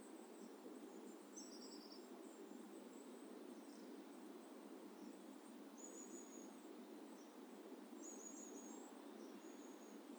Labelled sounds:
Long-tailed Tit (Aegithalos caudatus)